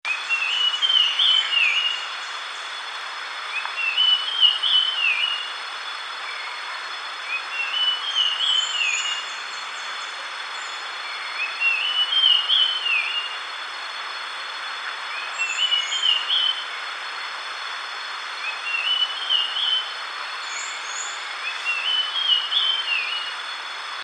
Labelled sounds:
Yellow-wattled Bulbul (Poliolophus urostictus)
- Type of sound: song
- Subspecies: urostictus
- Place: Luzon; Laguna Province; Mt. Makiling Forest Reserve, Philippines
- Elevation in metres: 160
- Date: 2010-04-07